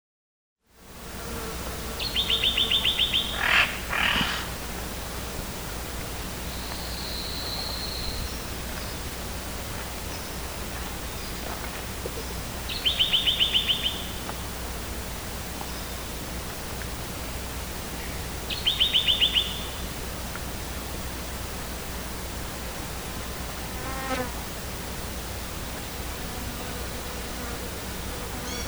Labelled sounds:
Archbold's Bowerbird (Archboldia papuensis)
- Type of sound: call
- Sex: female
- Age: adult
- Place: Tari Gap, above 'Ambua Lodge', Southern Highlands, Papua New Guinea
- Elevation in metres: 2700
- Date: 1993-10-04 08:10
- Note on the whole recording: In the vicinity of a bower